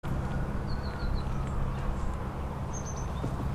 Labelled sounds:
Great Tit (Parus major)
- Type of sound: call
- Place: parque del alamillo, sevilla, andalucía, Spain
- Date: 2014-01-27